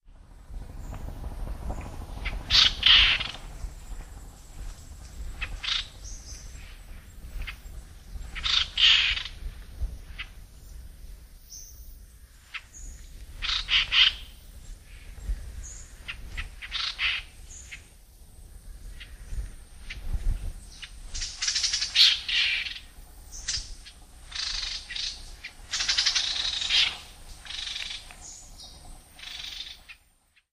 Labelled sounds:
Pin-striped Tit-Babbler (Mixornis gularis)
- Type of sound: call
- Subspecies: gularis
- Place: Nee Soon Swamp, Singapore
- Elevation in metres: 50
- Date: 2012-07-29 09:00